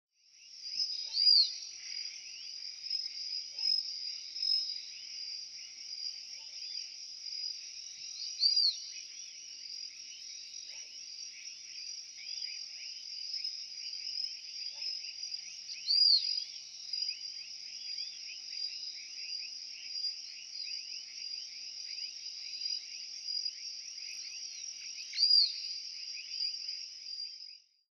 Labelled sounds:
White-tailed Nightjar (Hydropsalis cayennensis)
- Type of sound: call
- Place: Zanderij, Airport area, Suriname
- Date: 2014-03-14